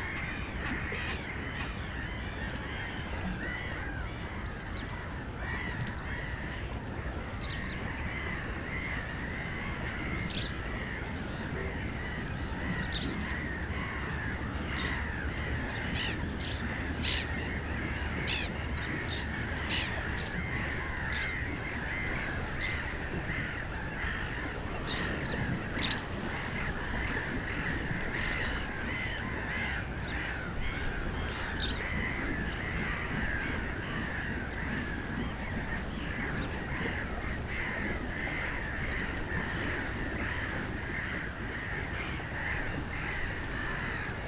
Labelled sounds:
White Wagtail (Motacilla alba)